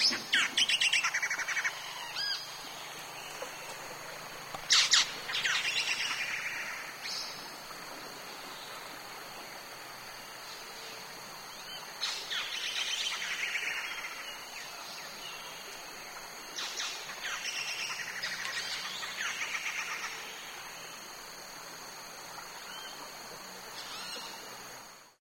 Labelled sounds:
Black-headed Saltator (Saltator atriceps)
- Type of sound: song